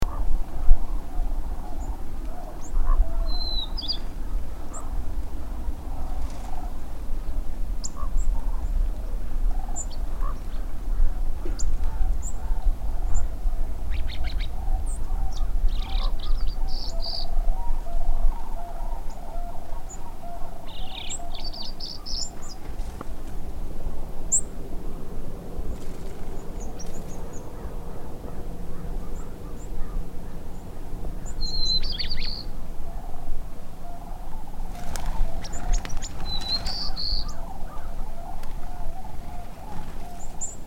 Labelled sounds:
White-crowned Sparrow (Zonotrichia leucophrys)
- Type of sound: call, song
- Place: Bosque del Apache WR, Socorro County, New Mexico, United States
- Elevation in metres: 1400
- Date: 2013-12-31 08:50
- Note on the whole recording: Cluster of about 20 individuals moving through and perching on brush along drainage canal adjacent to woodland. One bird sporadically indulges in partial song. Gap of silence spans a minute or two